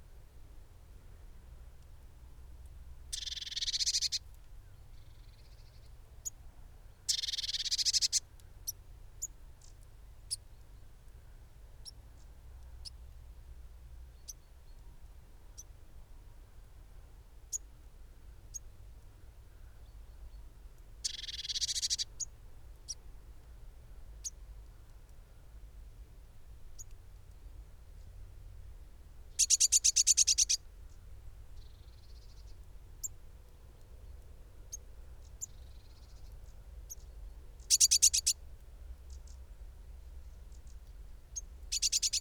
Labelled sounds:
Eurasian Blue Tit (Cyanistes caeruleus)
- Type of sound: call